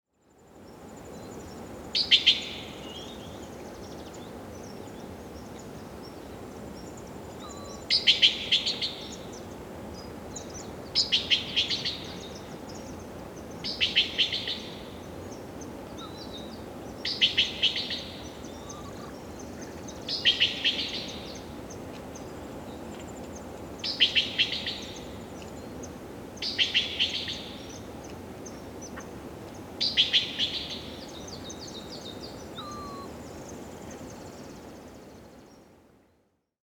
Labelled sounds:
Yellow-billed Blue Magpie (Urocissa flavirostris)
- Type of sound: call
- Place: near Mangengoth, Helambu region, Nepal
- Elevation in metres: 3300
- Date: 2023-03-09 09:00